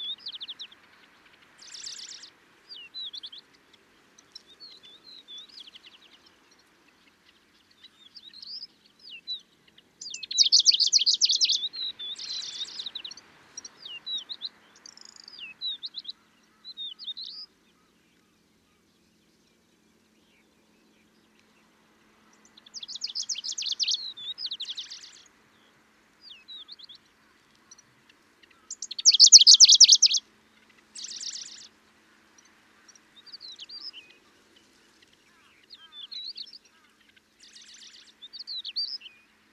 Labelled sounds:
Middendorff's Grasshopper Warbler (Helopsaltes ochotensis)